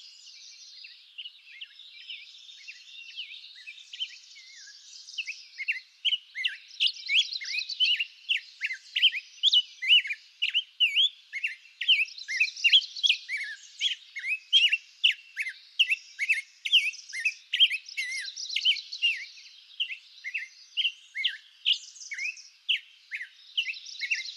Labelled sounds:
MacGillivray's Warbler (Geothlypis tolmiei)
- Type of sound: song